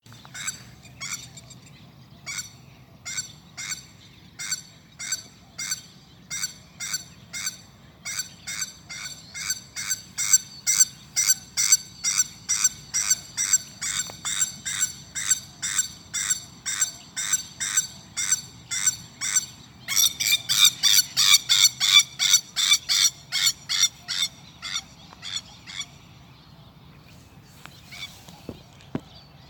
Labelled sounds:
Masked Lapwing (Vanellus miles)
- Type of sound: alarm call
- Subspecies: miles
- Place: Charles Darwin University, Darwin Municipality, Northern Territory, Australia
- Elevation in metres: 10
- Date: 2021-06-08 06:53